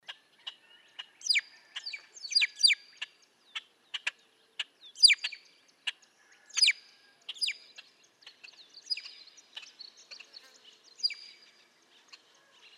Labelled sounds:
Great-tailed Grackle (Quiscalus mexicanus)
- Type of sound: call
- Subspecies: nelsoni
- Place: Las Cabras, Álamos, Sonora, Mexico
- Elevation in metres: 300
- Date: 2018-07-22 18:28
- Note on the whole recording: calls from multiple individuals, including juveniles